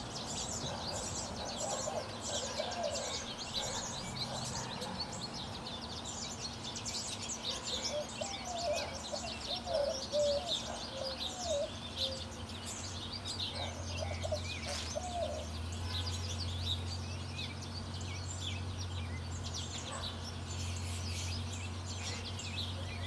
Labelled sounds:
White-winged Dove (Zenaida asiatica)
- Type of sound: song
- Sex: male
- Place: 9 (near Bossier City), Bossier Parish, Louisiana, United States
- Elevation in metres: 50
- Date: 2014-04-20 09:57
- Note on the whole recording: Fol XC216941